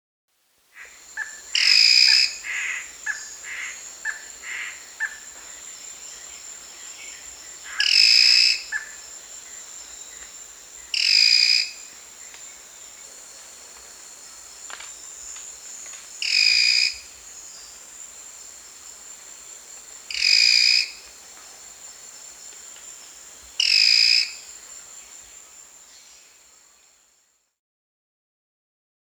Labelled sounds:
Double-banded Pygmy Tyrant (Lophotriccus vitiosus)
- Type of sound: song
- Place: Sabalillo, Loreto, Peru
- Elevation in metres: 100